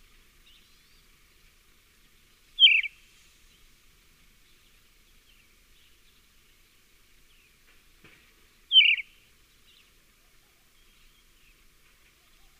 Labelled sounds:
Blackstart (Oenanthe melanura)
- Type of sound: song